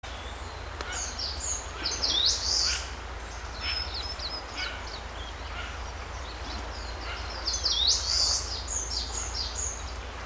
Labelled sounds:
Mandarin Duck (Aix galericulata)
- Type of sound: call
- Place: Mikhaylovskiy rayon, Primorskiy kray, Russian Federation
- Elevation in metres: 260
- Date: 2016-05-13 07:00